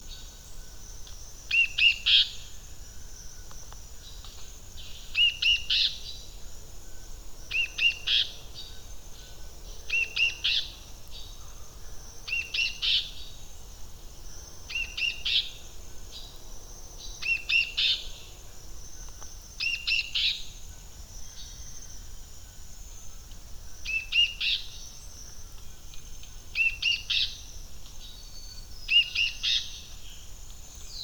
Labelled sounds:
Guianan Warbling Antbird (Hypocnemis cantator)
- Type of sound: call
- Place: Iracema falls, Presidente Figueiredo, Amazonas, Brazil
- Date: 2006-07-17 07:30
- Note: ID certainty 100%. (Archiv. tape 391 side A track 25 seq. A)